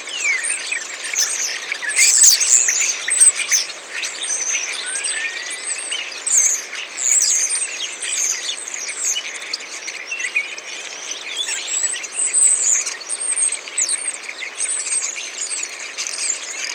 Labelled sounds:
Common Starling (Sturnus vulgaris)